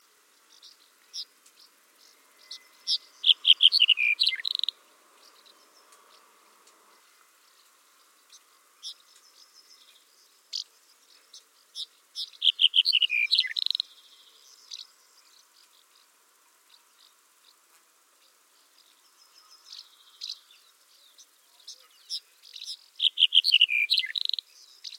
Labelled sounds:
Black-headed Bunting (Emberiza melanocephala)
- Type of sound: song
- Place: Bosco Chiesanuova, Verona, Veneto, Italy
- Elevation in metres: 1500
- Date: 2015-07-04 17:30